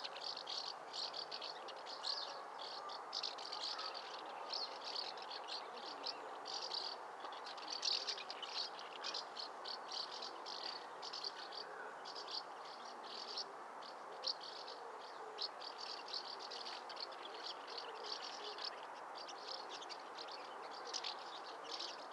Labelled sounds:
Common House Martin (Delichon urbicum)
- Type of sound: flight call